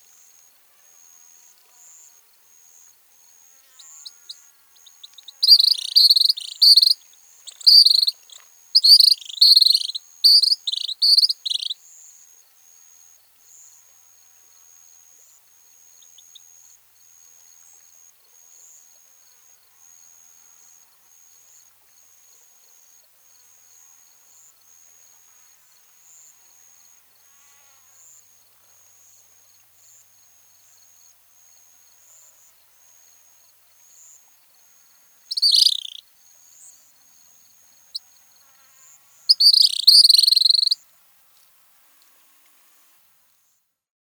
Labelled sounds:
Grey Kingbird (Tyrannus dominicensis)